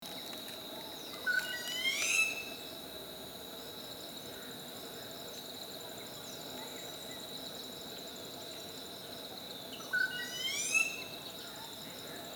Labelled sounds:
Rufous Treepie (Dendrocitta vagabunda)
- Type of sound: call
- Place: Kakkadampoyil, Malappuram, Kerala, India
- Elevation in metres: 650
- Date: 2014-10-18 15:30